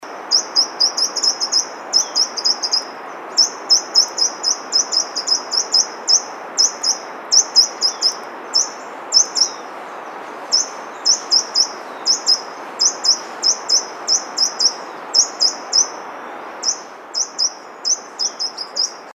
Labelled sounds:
Chestnut-headed Tesia (Cettia castaneocoronata)
- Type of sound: call
- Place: Bhutan Jigme Dorji National Park, Tashitang, Bhutan
- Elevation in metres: 1700
- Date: 2012-11-07 08:30